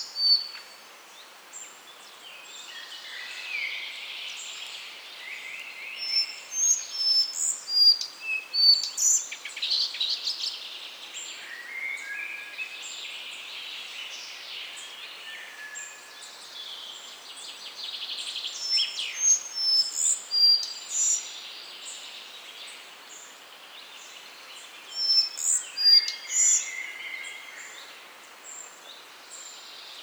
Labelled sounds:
Collared Flycatcher (Ficedula albicollis)
- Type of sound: song